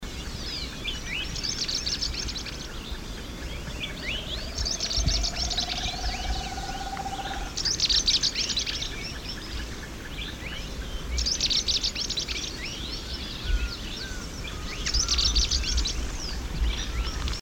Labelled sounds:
Black Flowerpiercer (Diglossa humeralis)
- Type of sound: song
- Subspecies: aterrima
- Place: Loja: Celica mts.: w-slope between Celica and Guachanamá, Ecuador
- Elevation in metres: 2450
- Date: 1991-04-13 06:05